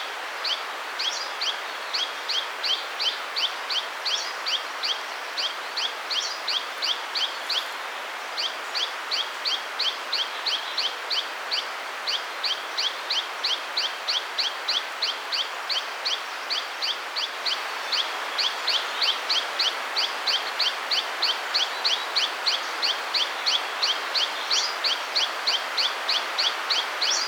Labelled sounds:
Chinese Nuthatch (Sitta villosa)
- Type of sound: call